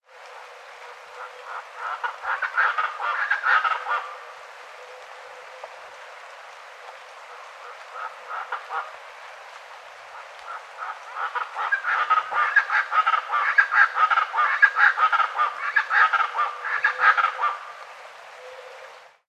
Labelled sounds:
Speckled Chachalaca (Ortalis guttata)
- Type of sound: ID certainty 100%. (Archiv. tape 524 side A track 93 seq. A)
- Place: Morro de Calzada, San Martín, Peru
- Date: 2008-01-01 08:30
- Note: ID certainty 100%. (Archiv. tape 524 side A track 93 seq. A)